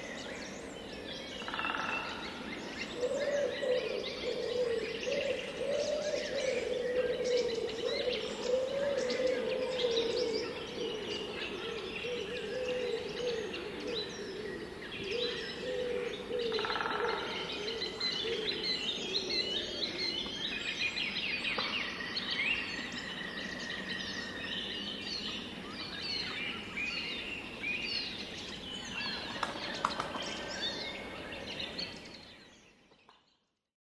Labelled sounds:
Common Wood Pigeon (Columba palumbus)